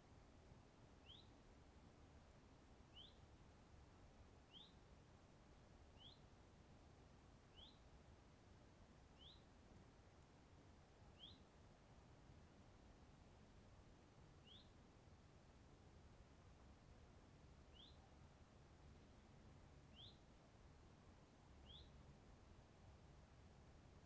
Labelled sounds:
Common Chiffchaff (Phylloscopus collybita)